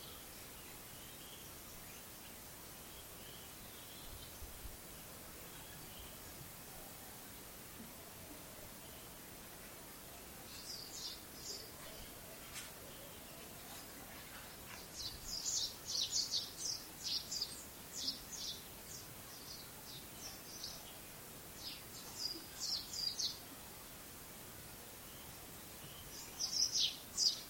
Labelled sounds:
Warbling White-eye (Zosterops japonicus)
- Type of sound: call
- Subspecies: montanus
- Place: Mount Kerinci, West Sumatra, Sumatra, Indonesia
- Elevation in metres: 2100
- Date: 2015-02-25 15:30